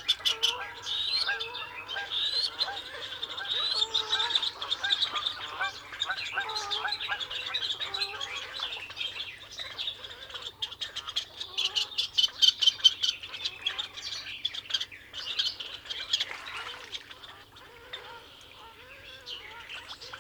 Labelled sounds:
Black-necked Grebe (Podiceps nigricollis)
- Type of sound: call